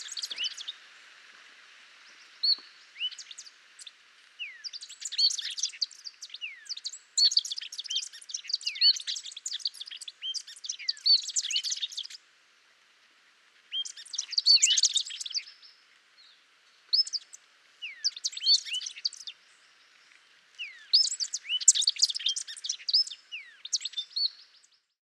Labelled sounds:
White-vented Euphonia (Euphonia minuta)
- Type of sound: song